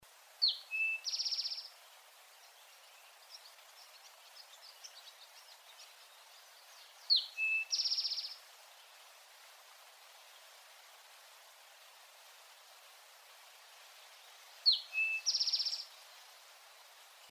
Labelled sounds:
Eastern Towhee (Pipilo erythrophthalmus)
- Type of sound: song
- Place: Raven Run, Fayette County, Kentucky, United States
- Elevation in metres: 280
- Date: 2015-05-22 10:30